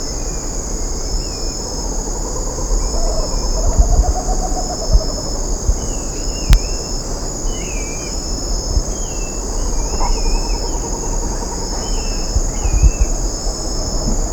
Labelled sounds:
Pacific Screech Owl (Megascops cooperi)
- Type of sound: song
- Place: Tarcol Lodge, Costa Rica
- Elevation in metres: 0
- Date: 1996-03-05 20:00